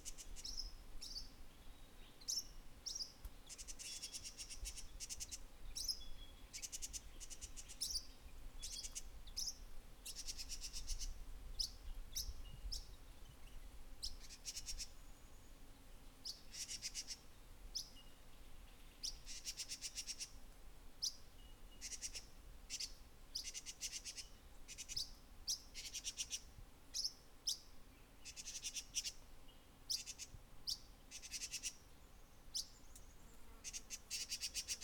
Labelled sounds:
Rockwarbler (Origma solitaria)
- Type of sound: call